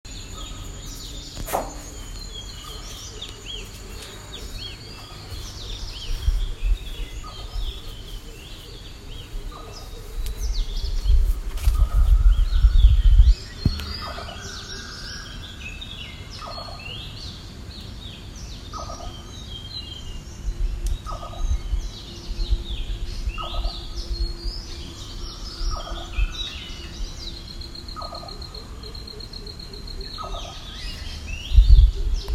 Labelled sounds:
Jerdon's Nightjar (Caprimulgus atripennis)
- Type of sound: subsong
- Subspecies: atripennis
- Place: Thurahalli Forest, Bangalore Urban, Karnataka, India
- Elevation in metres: 850
- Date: 2021-04-12 17:30